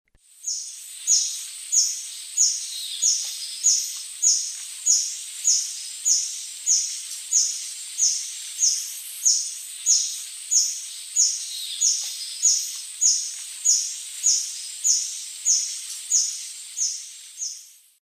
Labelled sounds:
White-bearded Hermit (Phaethornis hispidus)
- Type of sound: song
- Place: Loreto: between Iquitos and mouth of Río Napo, Peru
- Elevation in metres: 100